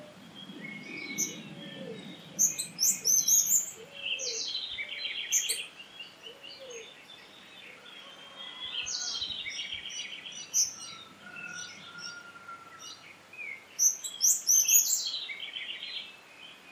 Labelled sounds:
Crowned Slaty Flycatcher (Griseotyrannus aurantioatrocristatus)
- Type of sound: song